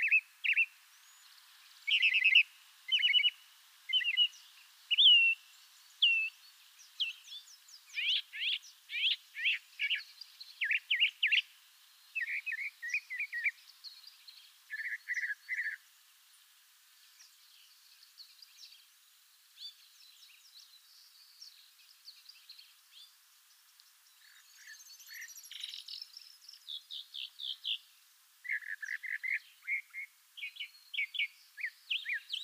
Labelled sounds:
Northern Mockingbird (Mimus polyglottos)
- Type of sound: song